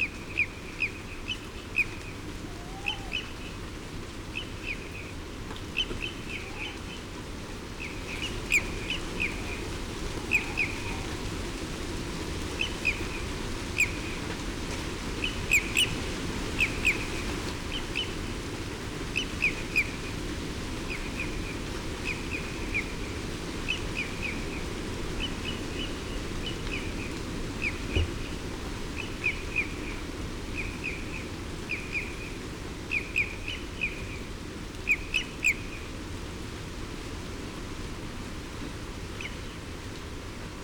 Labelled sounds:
Common Greenshank (Tringa nebularia)
- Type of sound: call